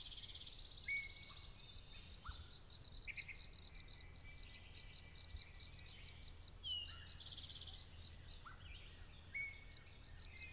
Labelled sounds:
Blue-winged Warbler (Vermivora cyanoptera)
- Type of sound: song